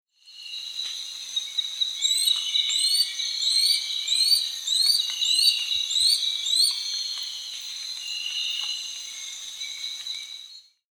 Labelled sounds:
Lanceolated Monklet (Micromonacha lanceolata)
- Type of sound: song
- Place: ACTS Explornapo, Loreto, Peru
- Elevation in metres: 120
- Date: 2010-07-24 6:00